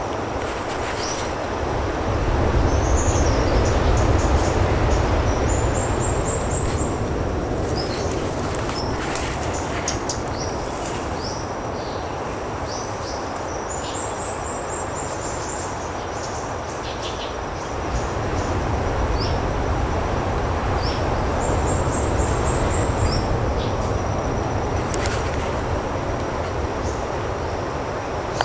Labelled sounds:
Scarlet-headed Flowerpecker (Dicaeum trochileum)
- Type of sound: call
- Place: Meru Petiri National Park Java, Indonesia
- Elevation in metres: 5
- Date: 2017-09-08 06:00